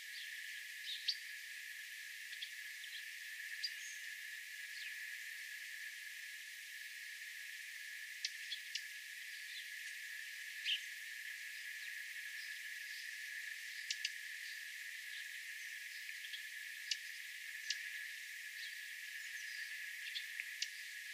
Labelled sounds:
European Pied Flycatcher (Ficedula hypoleuca)
- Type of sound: call